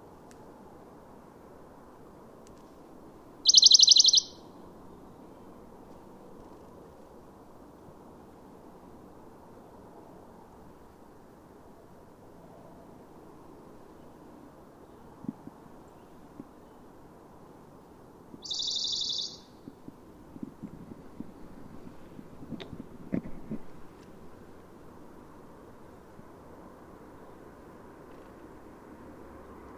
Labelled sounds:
Western Bonelli's Warbler (Phylloscopus bonelli)
- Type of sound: song